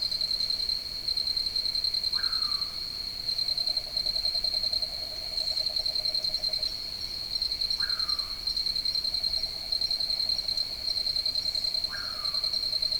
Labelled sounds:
Ocellated Poorwill (Nyctiphrynus ocellatus)
- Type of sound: song